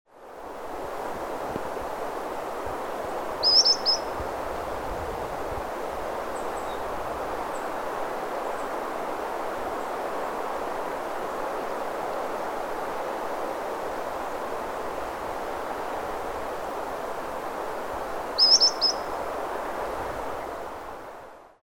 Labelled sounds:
Cuban Pewee (Contopus caribaeus)
- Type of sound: song
- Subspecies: bahamensis
- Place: South Abaco, Bahamas
- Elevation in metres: 10
- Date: 2008-04-21 08:00